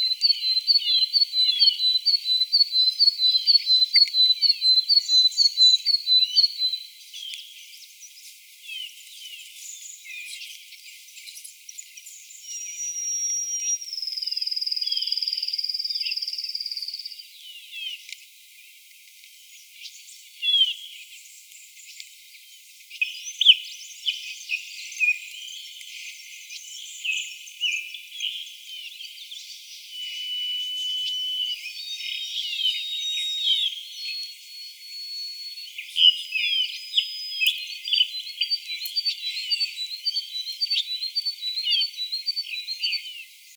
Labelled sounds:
Hume's Bush Warbler (Horornis brunnescens)
- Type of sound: song